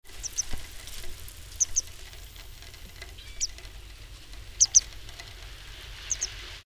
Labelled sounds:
Grey Wagtail (Motacilla cinerea)
- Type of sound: flight call
- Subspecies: cinerea
- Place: Hel, Puck County, Pomeranian Voivodeship, Poland
- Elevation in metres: 0
- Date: 2014-10-11 16:00